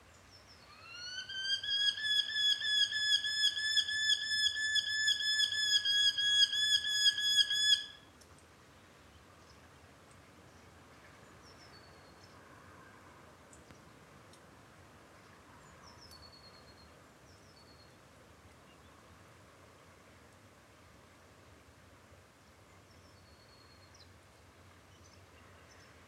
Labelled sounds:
Eurasian Hobby (Falco subbuteo)